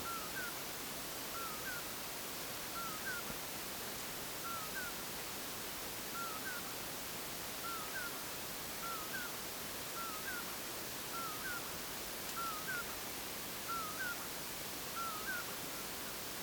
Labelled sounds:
Common Poorwill (Phalaenoptilus nuttallii)
- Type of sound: song